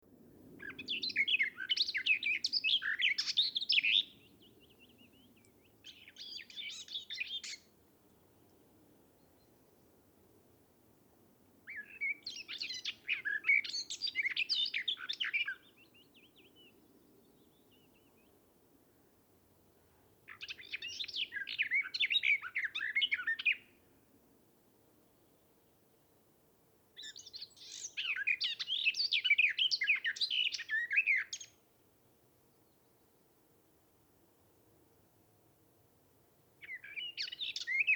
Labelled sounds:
Garden Warbler (Sylvia borin)
- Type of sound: song
- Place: Høsbjør, Ringsaker, County of Hedmark, Norway
- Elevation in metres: 150
- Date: 2016-07-04 11:30